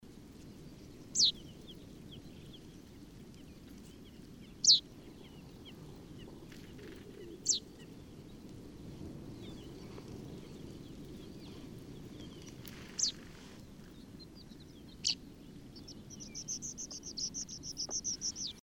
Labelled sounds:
Pallas's Reed Bunting (Emberiza pallasi)
- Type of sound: call
- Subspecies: lydiae
- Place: Khalkhgol, Dornod, Mongolia
- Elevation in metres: 750
- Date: 2015-06-13 06:00